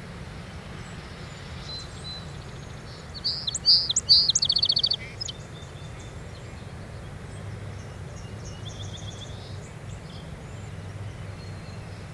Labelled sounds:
Song Sparrow (Melospiza melodia)
- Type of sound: song